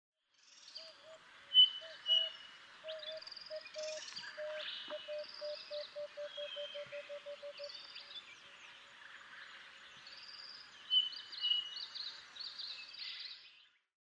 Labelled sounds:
Chinspot Batis (Batis molitor)
- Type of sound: song
- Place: Mkhuze Game Reserve, Kwazulu-Natal, South Africa
- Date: 2014-11-04 07:00